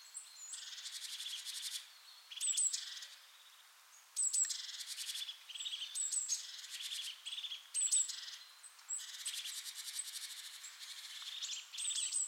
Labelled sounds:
European Crested Tit (Lophophanes cristatus)
- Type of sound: call